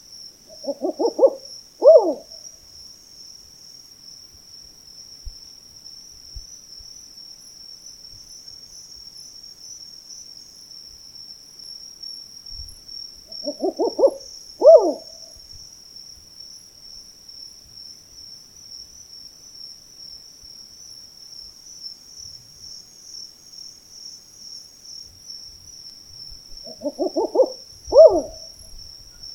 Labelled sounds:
Black-banded Owl (Strix huhula)